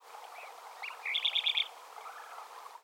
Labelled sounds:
Kentish Plover (Charadrius alexandrinus)
- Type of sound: song
- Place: Arrondissement de Narbonne (near Gruissan), Aude, Occitanie, France
- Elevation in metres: 0
- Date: 2021-08-01 23:00